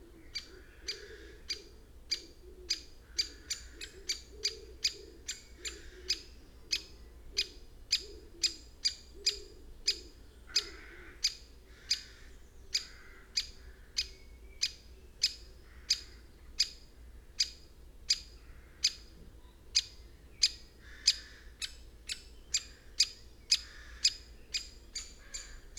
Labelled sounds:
Great Spotted Woodpecker (Dendrocopos major)